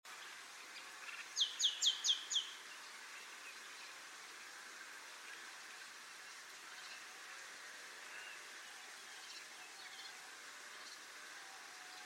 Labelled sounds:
Common Nightingale (Luscinia megarhynchos)
- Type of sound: song
- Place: Sítio de Cabanas, São Vicente, Braga, Braga, Portugal
- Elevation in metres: 150
- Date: 2021-06-23 09:58